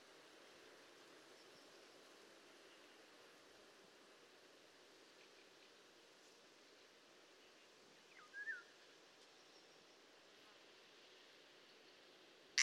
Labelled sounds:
Corn Crake (Crex crex)
- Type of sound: song